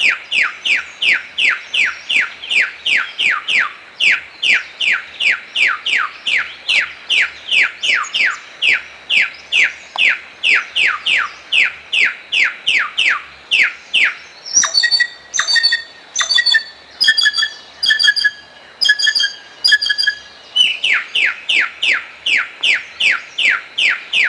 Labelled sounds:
Bare-throated Whistler (Pachycephala nudigula)
- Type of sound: song